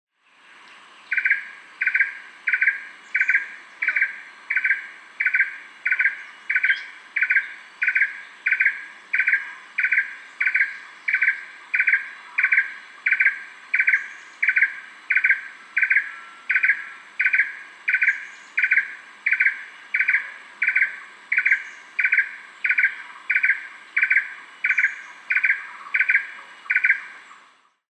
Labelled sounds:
Blue-eared Barbet (Psilopogon duvaucelii)
- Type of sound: song
- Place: Deremakot forest reserve, Sabah, Borneo, Malaysia
- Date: 2017-02-08 15:30